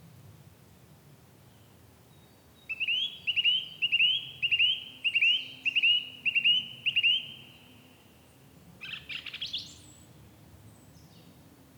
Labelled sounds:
Song Thrush (Turdus philomelos)
- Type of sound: song